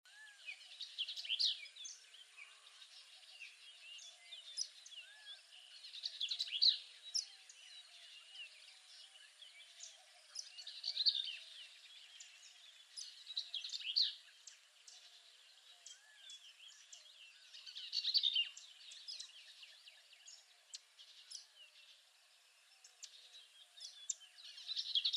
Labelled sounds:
Bell's Vireo (Vireo bellii)
- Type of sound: song
- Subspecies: arizonae
- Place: Presa Chiculi, Rio Yaqui, Sonora, Mexico
- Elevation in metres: 40
- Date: 2018-07-18 09:13
- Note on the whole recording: interval shortened at 1:42, after which louder/better